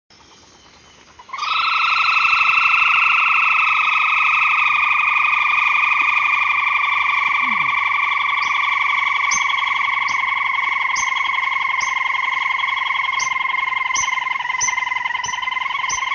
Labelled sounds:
Black-banded Crake (Laterallus fasciatus)
- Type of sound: song
- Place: Reserva Extrativista Alto Juruá. Lago Ceará, Brazil
- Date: 1999-09-21 6:00